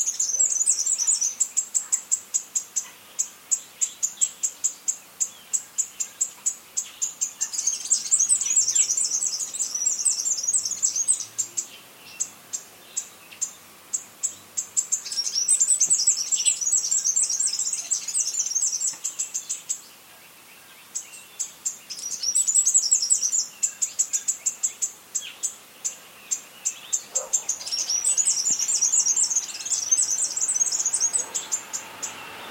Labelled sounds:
Southern Double-collared Sunbird (Cinnyris chalybeus)
- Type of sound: song